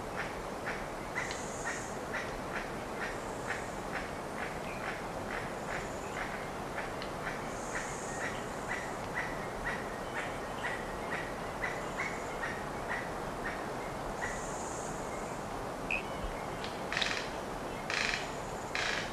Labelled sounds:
Black-billed Mountain Toucan (Andigena nigrirostris)
- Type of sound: non vocal